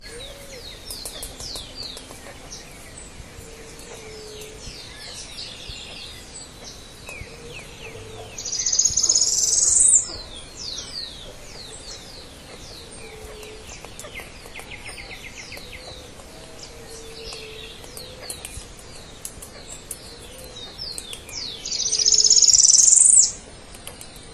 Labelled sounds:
Tropical Parula (Setophaga pitiayumi)
- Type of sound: song
- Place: Arroyo Mataojo -Salto, Uruguay
- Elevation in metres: 140
- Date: 2010-11-28 06:30